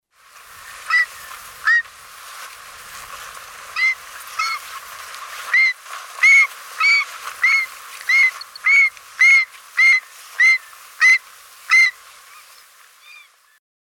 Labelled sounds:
Andean Gull (Chroicocephalus serranus)
- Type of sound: calls
- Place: Cotopaxi: Laguna de Limpiopungo, Ecuador
- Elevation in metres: 3850
- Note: Moore et al. 2013: Bird Sounds of Ecuador DVD From ground